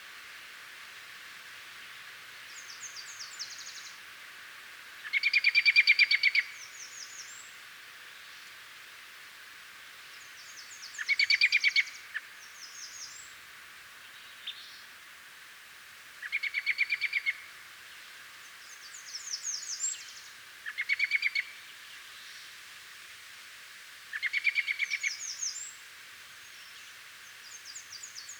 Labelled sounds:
American Robin (Turdus migratorius)
- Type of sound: call